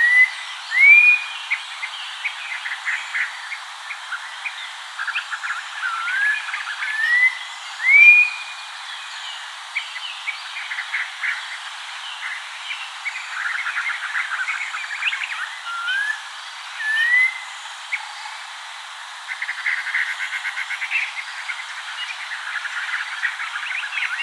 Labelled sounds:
Tanzanian Illadopsis (Illadopsis distans)